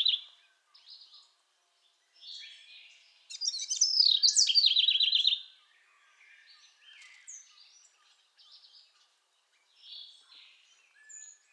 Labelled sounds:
House Wren (Troglodytes aedon)
- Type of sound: song